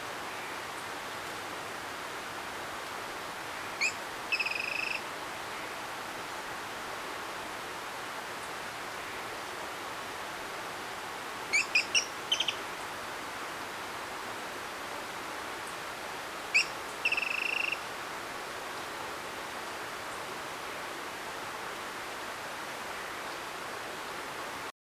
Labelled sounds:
Drab-breasted Bamboo Tyrant (Hemitriccus diops)
- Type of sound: song